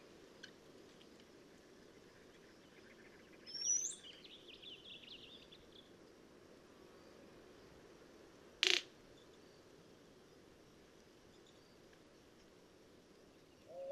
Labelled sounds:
Greater Roadrunner (Geococcyx californianus)
- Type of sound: bill rattle